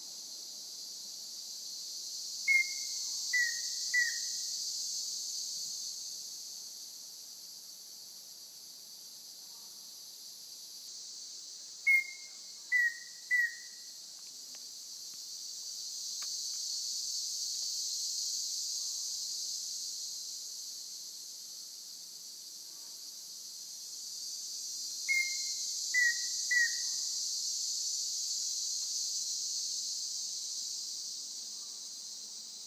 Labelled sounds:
Black-faced Antthrush (Formicarius analis)
- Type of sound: song
- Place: Plantation Trail, Panama
- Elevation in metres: 40
- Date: 2013-01-01 07:00